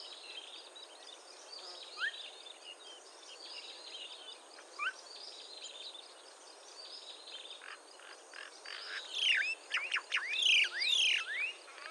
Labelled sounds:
Crested Myna (Acridotheres cristatellus)
- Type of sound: call